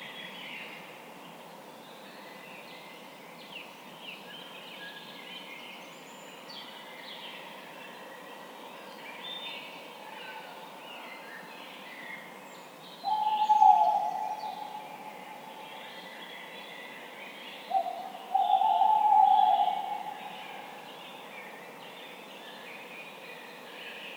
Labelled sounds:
Tawny Owl (Strix aluco)